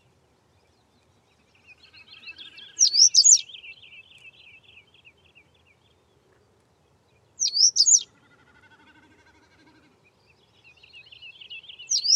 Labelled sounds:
Citrine Wagtail (Motacilla citreola)
- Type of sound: song